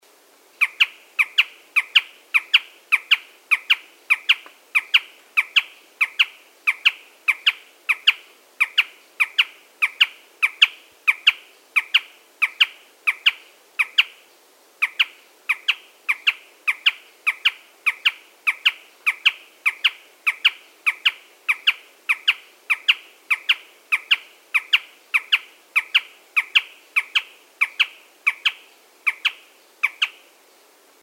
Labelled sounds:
Long-tailed Tapaculo (Scytalopus micropterus)
- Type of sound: song
- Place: Cabañas San Isidro, Cosanga, Napo, Ecuador
- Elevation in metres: 2100
- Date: 2001-11-11 15:00